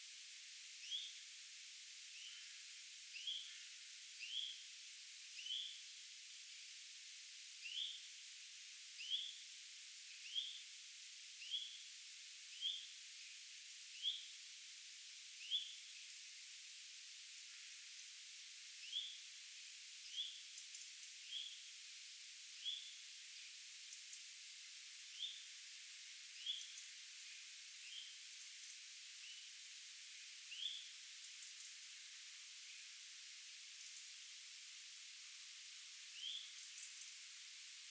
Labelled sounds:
Common Chiffchaff (Phylloscopus collybita)
- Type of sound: call